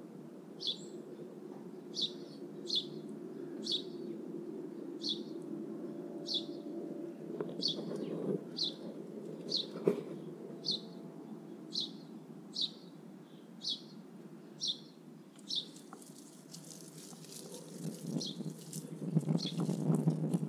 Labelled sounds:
Eurasian Tree Sparrow (Passer montanus)
- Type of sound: call